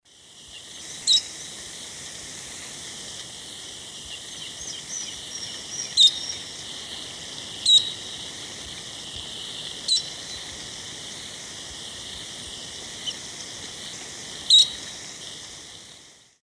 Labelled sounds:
Orange-banded Flycatcher (Nephelomyias lintoni)
- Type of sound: call, flight call, calls, flight calls
- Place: Zamora-Chinchipe: Tapichalaca reserve, Quebrada Honda, Ecuador
- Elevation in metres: 2500
- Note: Moore et al. 2013: Bird Sounds of Ecuador DVD 3-4 birds